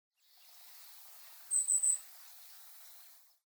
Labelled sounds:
Golden-crowned Kinglet (Regulus satrapa)
- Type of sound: call
- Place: Cleveland National Forest (near Mount Laguna), San Diego County, California, United States
- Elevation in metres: 1700
- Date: 2012-11-28 08:10